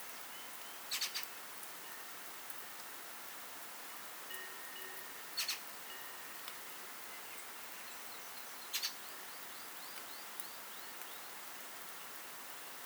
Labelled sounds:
Ring Ouzel (Turdus torquatus)
- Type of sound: alarm call, call, flight call, outburst
- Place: Le Reposoir, Haute-Savoie, Rhone-Alpes, France
- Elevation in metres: 1600
- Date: 2020-06-12 05:00